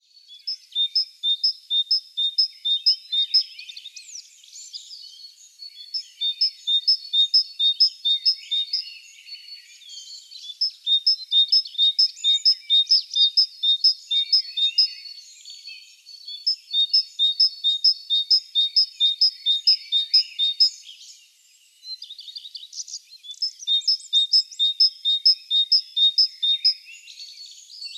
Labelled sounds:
Great Tit (Parus major)
- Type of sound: song
- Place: Myllypuro, Helsinki, Uusimaa, Finland
- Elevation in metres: 40
- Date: 2020-05-08 04:00